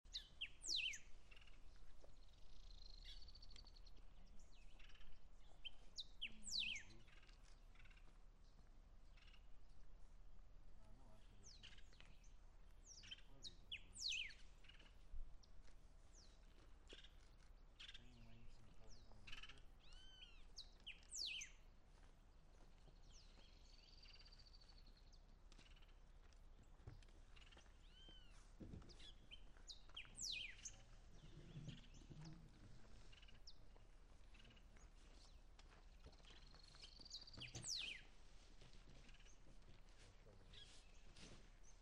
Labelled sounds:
Bolivian Blackbird (Oreopsar bolivianus)
- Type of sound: song
- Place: Cerro Tunari, Cochabamba, Bolivia
- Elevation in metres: 3500
- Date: 2016-09-11 07:00